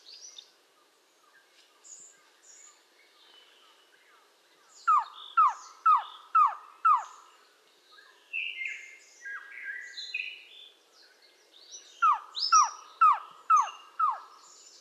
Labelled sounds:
Mountain Trogon (Trogon mexicanus)
- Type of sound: song